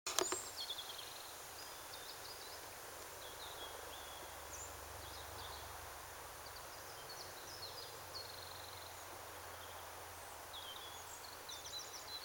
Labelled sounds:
European Robin (Erithacus rubecula)
- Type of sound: song
- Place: La Teste-de-Buch, Gironde, Aquitaine, France
- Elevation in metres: 40
- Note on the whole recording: Slite amplification Pine-wood Invisible bird Night beginning